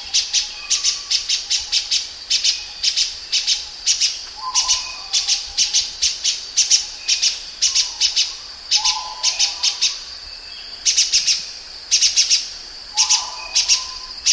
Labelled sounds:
Bornean Spiderhunter (Arachnothera everetti)